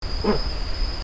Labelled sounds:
Sira Curassow (Pauxi koepckeae)
- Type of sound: call
- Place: Cerros del Sira, Peru
- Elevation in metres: 1640
- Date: 2010-08-07 16:35
- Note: Same individual as XC62321. Presumably an alarm call